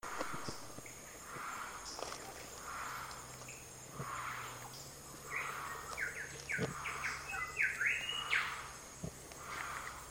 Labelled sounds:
Buff-headed Coucal (Centropus milo)
- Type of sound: call
- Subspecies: milo
- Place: Mt Austen, Guadalcanal, Solomon Islands
- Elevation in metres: 380
- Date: 2018-09-21 08:30
- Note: Quite vocal here today, I saw at least 5 birds; there were 3 here making a great noise, and the call is very varied, this is a a second type, i have not yet managed to get the deep typical Centropus type hooting